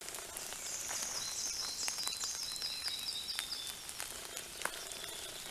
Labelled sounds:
Red-breasted Flycatcher (Ficedula parva)
- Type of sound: song
- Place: Gmina Leszno (near Kępiaste), Powiat warszawski zachodni, Mazowieckie, Poland
- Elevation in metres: 110
- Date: 2021-05-19 07:30